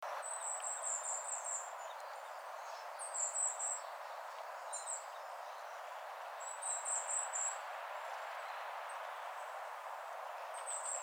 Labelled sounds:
Goldcrest (Regulus regulus)
- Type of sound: call
- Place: Siebentischwald, Augsburg, Bavarian Swabia, Bavaria, Germany
- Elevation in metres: 500
- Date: 2017-03-05 11:00
- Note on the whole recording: "contact call" -- in mixed forest - habi: 'negraweg' .....probably while feeding